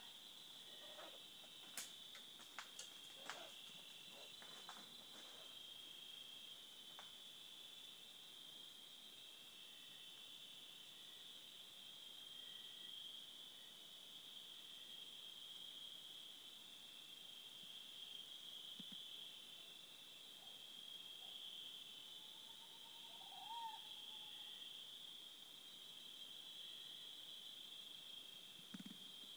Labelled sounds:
Mottled Owl (Strix virgata)
- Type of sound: call